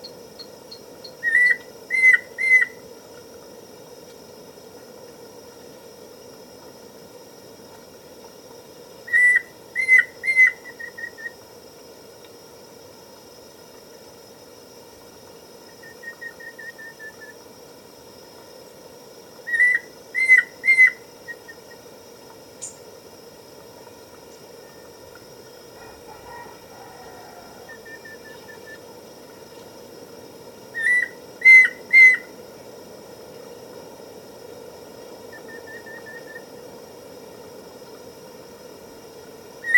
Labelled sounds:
White-bellied Antpitta (Grallaria hypoleuca)